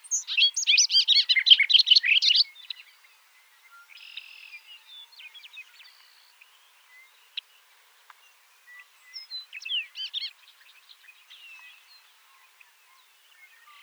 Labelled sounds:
Bobolink (Dolichonyx oryzivorus)
- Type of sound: song